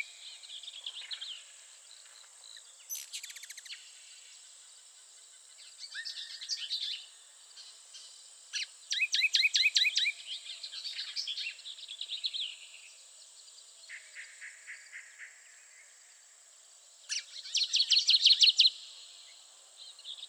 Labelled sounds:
Canyon Towhee (Melozone fusca)
- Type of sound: song